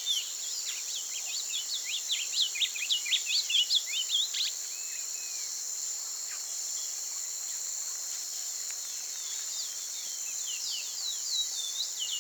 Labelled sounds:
Caqueta Seedeater (Sporophila murallae)